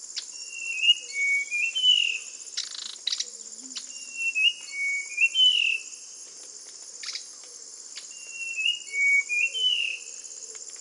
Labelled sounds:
Rusty Mouse-warbler (Origma murina)
- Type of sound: song